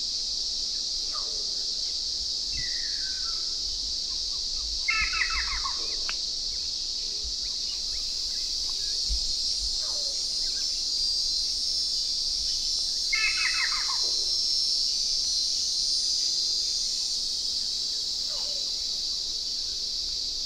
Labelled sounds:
Giant Coua (Coua gigas)
- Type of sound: song